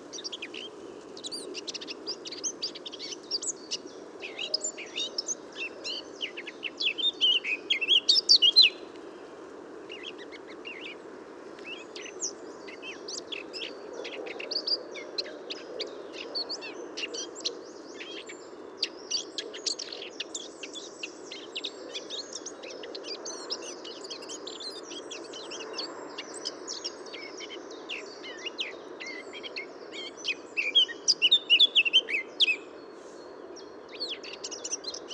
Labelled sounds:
Eurasian Blackcap (Sylvia atricapilla)
- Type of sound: song